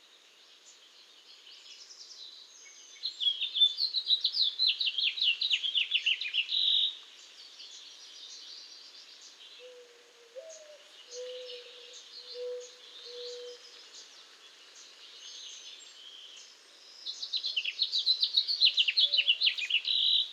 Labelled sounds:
House Finch (Haemorhous mexicanus)
- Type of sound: song